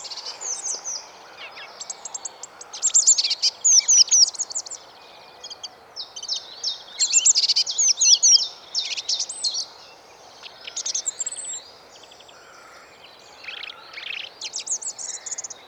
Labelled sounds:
Song Thrush (Turdus philomelos)
- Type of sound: subsong